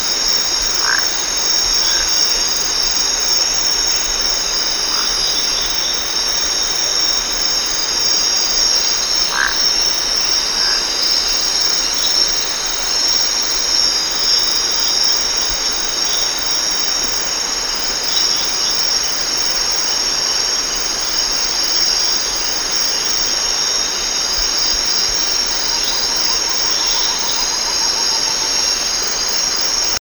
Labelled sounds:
Rufescent Screech Owl (Megascops ingens)